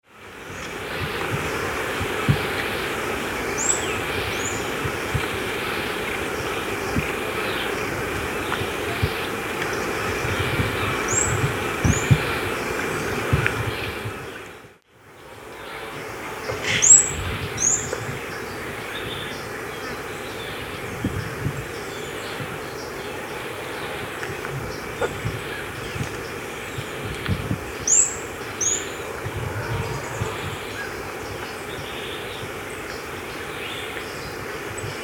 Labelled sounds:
Lafresnaye's Piculet (Picumnus lafresnayi)
- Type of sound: call
- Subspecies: lafresnayi
- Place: Morona-Santiago: between Macas and General Proaño, Ecuador
- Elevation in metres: 1280
- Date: 1997-03-16 13:30